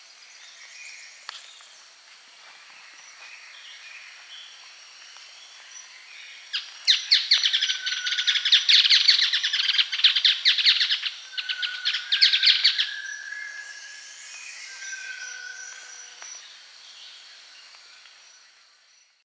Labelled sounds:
Striated Softtail (Thripophaga macroura)